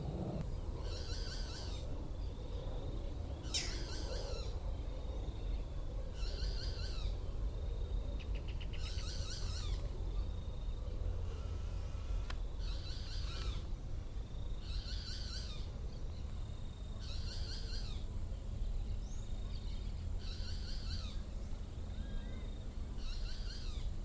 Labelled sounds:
Boat-billed Flycatcher (Megarynchus pitangua)
- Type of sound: song
- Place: Reserva do Setor Sítio de Recreio Caraíbas-Goiânia, Goiás, Brazil
- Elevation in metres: 750
- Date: 2023-07-04 8:33